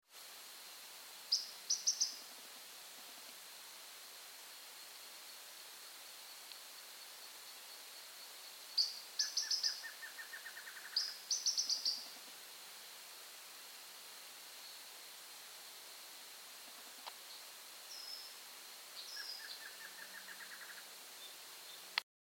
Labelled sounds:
Yellow-lored Tody-Flycatcher (Todirostrum poliocephalum)
- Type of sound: song
- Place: Belo Oriente, Minas Gerais, Brazil
- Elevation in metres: 260
- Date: 2014-03-15 10:00